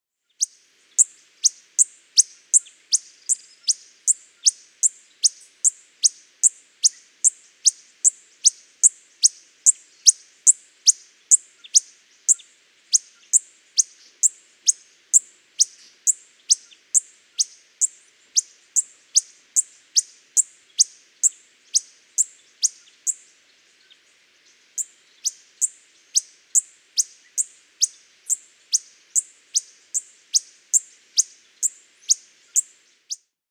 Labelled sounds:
Lesser Violetear (Colibri cyanotus)
- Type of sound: song
- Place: Mirador de Quetzales, km70 Cerro de la Muerte, San José, Costa Rica
- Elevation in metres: 2750
- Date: 2010-03-17 16:40